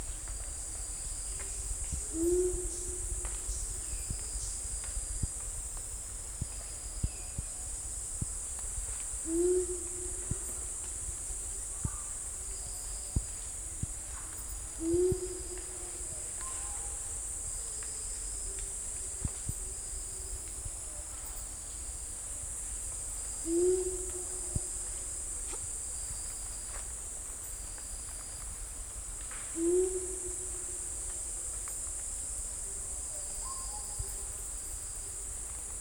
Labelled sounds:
Ivory-billed Coucal (Centropus menbeki)
- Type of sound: song
- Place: Kokas, Kabupaten Fakfak, Papua Barat, Indonesia
- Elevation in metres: 40
- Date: 2012-08-25 12:50